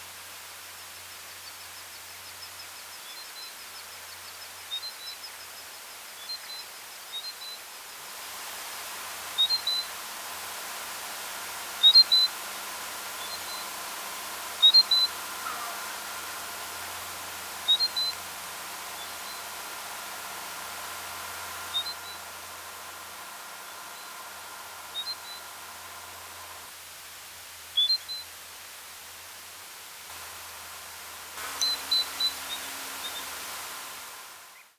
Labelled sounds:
Yellow Chat (Epthianura crocea)
- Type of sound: song